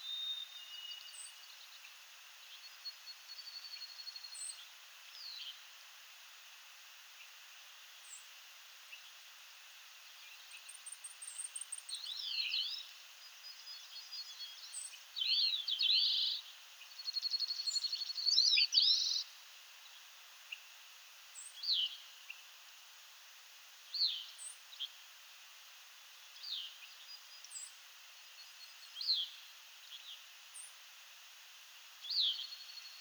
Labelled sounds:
Bicknell's Thrush (Catharus bicknelli)